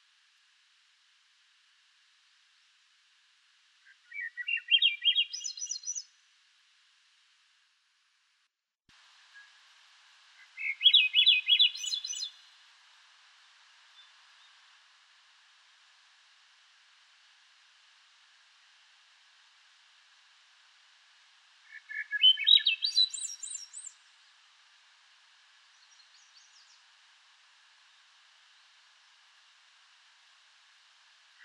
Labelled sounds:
Swainson's Thrush (Catharus ustulatus)
- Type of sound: song